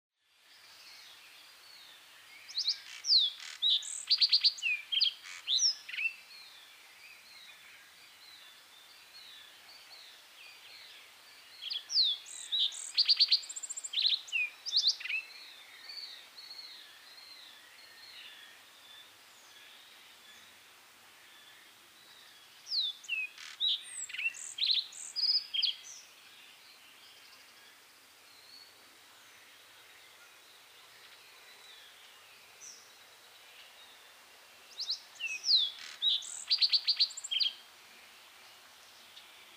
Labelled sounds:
Lark Sparrow (Chondestes grammacus)
- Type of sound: song
- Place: Quivira NWR, Stafford County, Kansas, United States
- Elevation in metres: 550
- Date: 2015-05-24 09:08
- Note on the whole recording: on top of a row of cedar trees